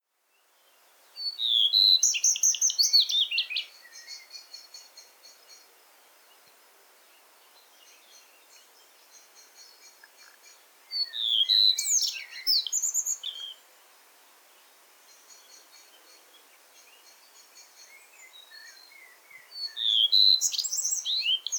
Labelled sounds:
Common Redstart (Phoenicurus phoenicurus)
- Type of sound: song
- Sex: male
- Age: adult
- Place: Marval, Haute-Vienne, Nouvelle-Aquitaine, France
- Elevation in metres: 340
- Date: 2020-05-17 11:00
- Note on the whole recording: Singing from small tree in village garden